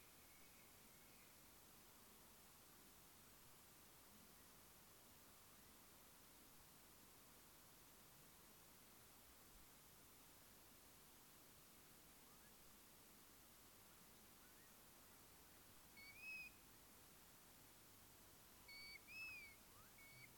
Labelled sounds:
European Golden Plover (Pluvialis apricaria)
- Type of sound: nocturnal flight call